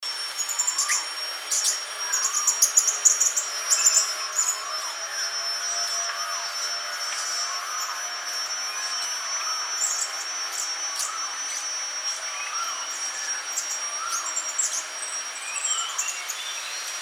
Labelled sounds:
Blue-crowned Hanging Parrot (Loriculus galgulus)
- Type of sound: call, song
- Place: Taman Negara, Pahang, Malaysia
- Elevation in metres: 100
- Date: 2014-03-24 13:30
- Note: The initial vocalisations sound like a song, though I am not completely sure of this. The bird was in a fig tree